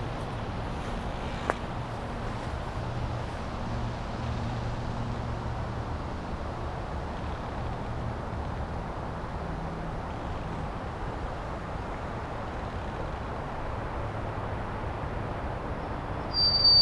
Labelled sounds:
White-throated Sparrow (Zonotrichia albicollis)
- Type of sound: song